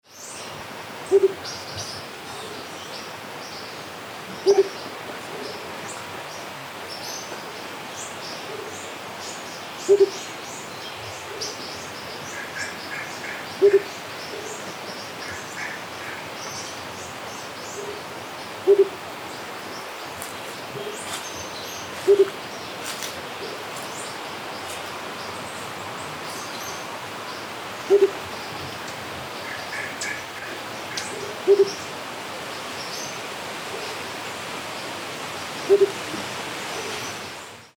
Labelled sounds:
Amazonian Motmot (Momotus momota)
- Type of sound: song
- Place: Pantiacolla Lodge, Madre de Dios, Peru
- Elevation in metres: 420
- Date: 2019-09-28 05:50